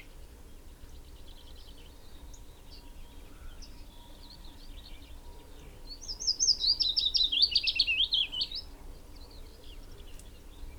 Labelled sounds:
Willow Warbler (Phylloscopus trochilus)
- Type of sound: song